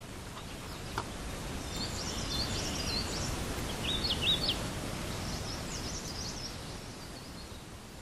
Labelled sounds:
Bianchi's Warbler (Phylloscopus valentini)
- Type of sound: song
- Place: Sapa Botanical Gardens, Vietnam
- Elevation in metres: 1600
- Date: 2009-04-06 08:00